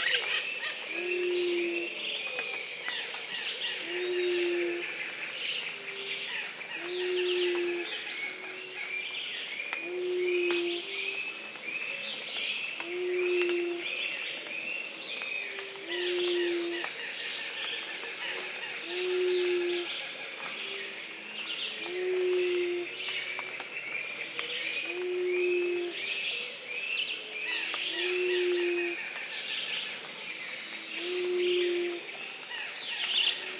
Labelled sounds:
Ruddy Quail-Dove (Geotrygon montana)
- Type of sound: song